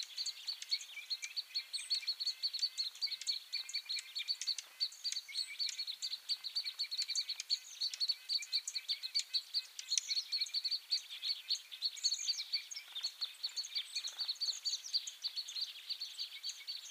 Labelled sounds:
Red Crossbill (Loxia curvirostra)